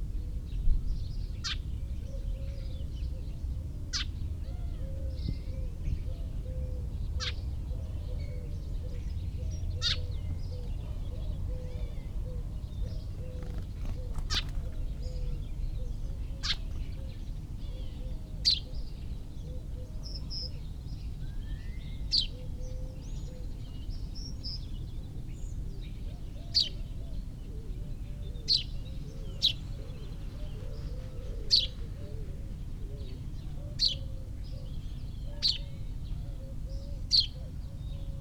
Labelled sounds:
Eurasian Tree Sparrow (Passer montanus)
- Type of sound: call